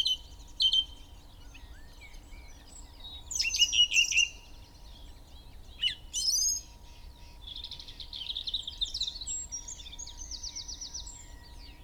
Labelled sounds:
Song Thrush (Turdus philomelos)
- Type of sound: song